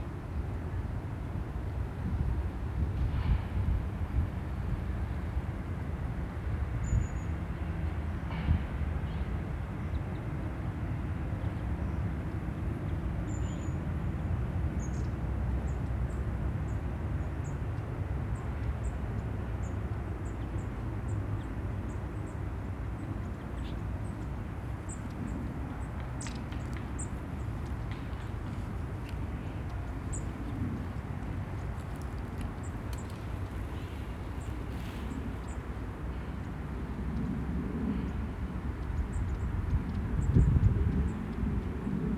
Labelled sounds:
Long-tailed Tit (Aegithalos caudatus)
- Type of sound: call